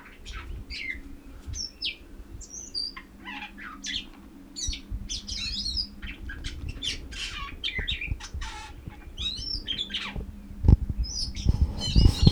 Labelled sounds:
Mocking Cliff Chat (Thamnolaea cinnamomeiventris)
- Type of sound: call